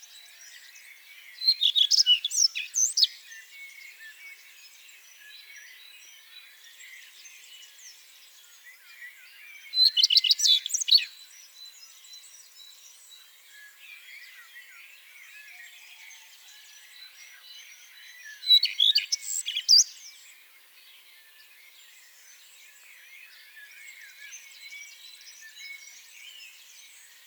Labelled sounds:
Common Redstart (Phoenicurus phoenicurus)
- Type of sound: song